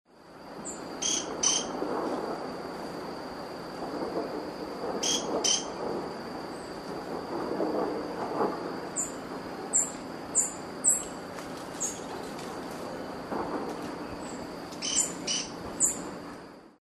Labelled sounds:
Scale-crested Pygmy Tyrant (Lophotriccus pileatus)
- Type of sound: call
- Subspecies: pileatus
- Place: ACP Amuicha Entza, Zamora, Zamora Chinchipe, Ecuador
- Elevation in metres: 1700
- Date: 2013-12-22 12:30
- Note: En el fondo se escucha el ruido de un generador de energía de una zona de explotación minera. La grabación corresponde al mismo individuo del registro XC168487